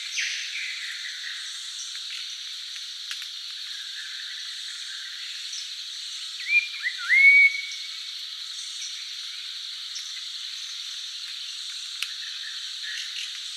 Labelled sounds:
Tanzanian Illadopsis (Illadopsis distans)